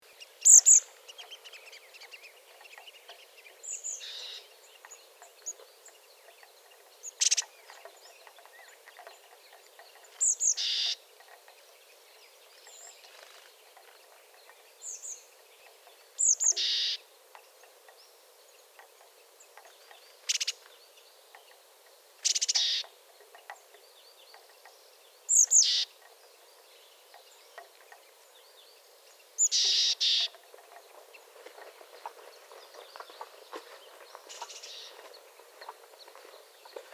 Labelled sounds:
Mexican Chickadee (Poecile sclateri)
- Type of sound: call
- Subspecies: eidos
- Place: Barfoot Junction, Cochise Co., Arizona, United States
- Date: 2009-05-20 06:15
- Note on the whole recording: various call types from an individual part of a small flock